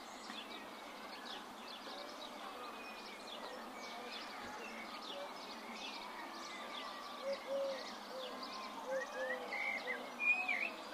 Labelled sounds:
Common Blackbird (Turdus merula)
- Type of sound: song